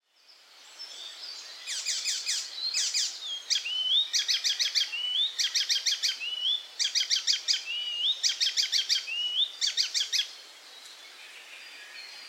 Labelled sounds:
Icterine Warbler (Hippolais icterina)
- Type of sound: song
- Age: adult
- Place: Poleski NP, Gmina Urszulin, Włodawa County, Lublin Voivodeship, Poland
- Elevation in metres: 170
- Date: 2023-05-24 9:50